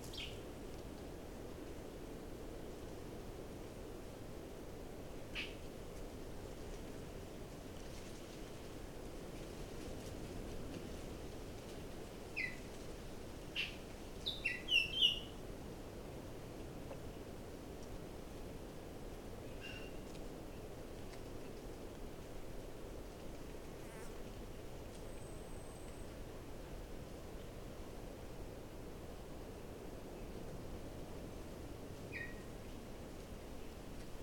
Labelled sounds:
Cook Reed Warbler (Acrocephalus kerearako)